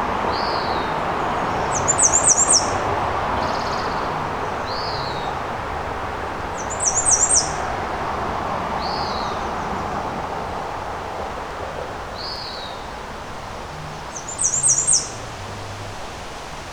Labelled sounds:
American Redstart (Setophaga ruticilla)
- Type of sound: song